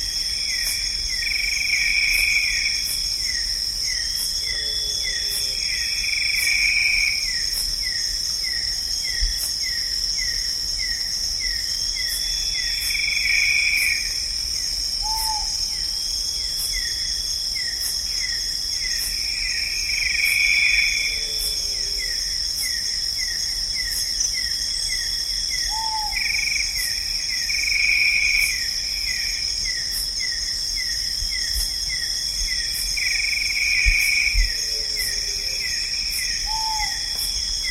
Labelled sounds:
Reddish Scops Owl (Otus rufescens)
- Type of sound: song